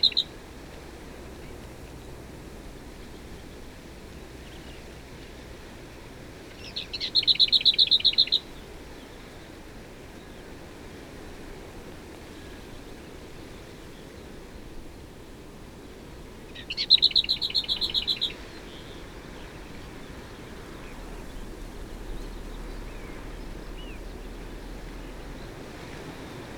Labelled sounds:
Lesser Whitethroat (Curruca curruca)
- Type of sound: song